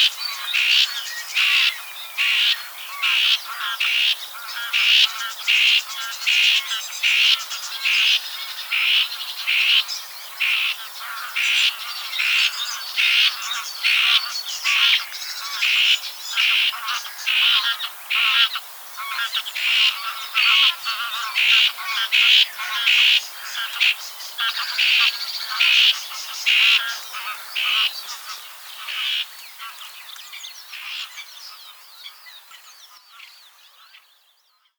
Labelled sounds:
Common Whitethroat (Curruca communis)
- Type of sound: alarm call